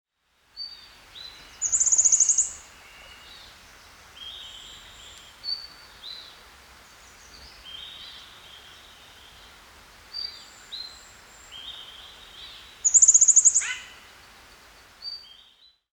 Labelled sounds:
Rusty-flanked Treecreeper (Certhia nipalensis)
- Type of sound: song
- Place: near Mangengoth, Helambu region, Nepal
- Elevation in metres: 3300
- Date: 2023-03-09 08:30